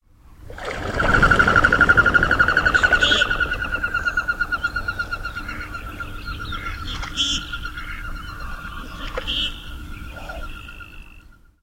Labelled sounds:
Common Goldeneye (Bucephala clangula)
- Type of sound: wing-beat
- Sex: male
- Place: Kassinsaari, Putkilahti, Jyväskylä, Finland
- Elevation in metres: 80
- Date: 2009-05-01 07:00